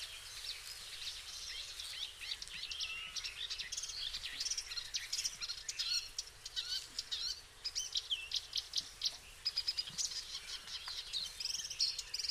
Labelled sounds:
Marsh Warbler (Acrocephalus palustris)
- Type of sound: song